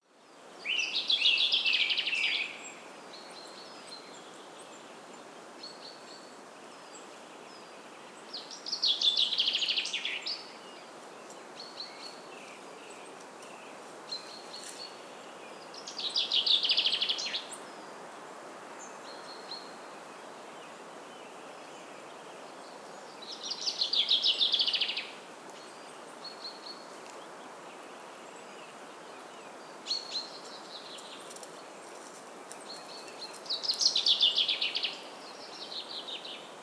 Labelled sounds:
Common Chaffinch (Fringilla coelebs)
- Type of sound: song
- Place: Sainte-Colombe-sur-Guette, Aude, Occitanie, France
- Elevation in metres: 1300
- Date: 2021-02-21 08:10